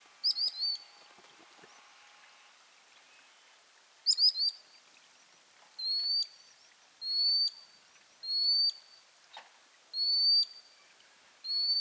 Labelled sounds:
Common Sandpiper (Actitis hypoleucos)
- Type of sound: alarm call, call
- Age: adult, juvenile
- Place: Tarbet, Highland Council, Scotland, United Kingdom
- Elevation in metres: 10
- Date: 2023-07-04
- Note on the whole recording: SNR 38dB (ISO/ITU) High-pass filter (1,5kHz/12dB) Alarm/contact call from 2 adults to prevent the juveniles from coming out of hiding (heard at the end)